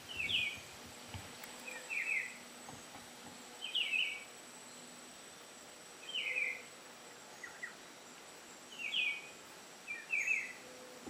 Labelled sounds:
Buff-throated Saltator (Saltator maximus)
- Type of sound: duet, song
- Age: adult
- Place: Porto Franco, Maranhão Ecopousada Brasil, Brazil
- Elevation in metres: 280
- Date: 2022-12-01 8:52
- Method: in the hand